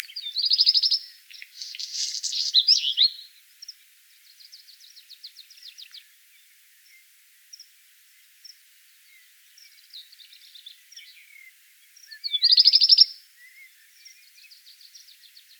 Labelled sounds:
Black Redstart (Phoenicurus ochruros)
- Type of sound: song
- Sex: male
- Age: adult
- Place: Breisgau-Hochschwarzwald (near Feldberg), Freiburg, Baden-Württemberg, Germany
- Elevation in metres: 1400
- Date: 2022-05-21 08:07